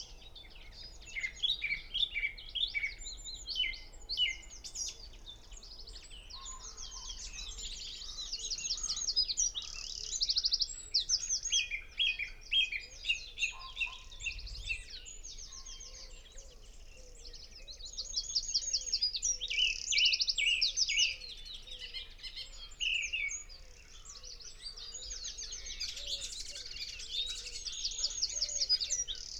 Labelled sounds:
Song Thrush (Turdus philomelos)
- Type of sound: song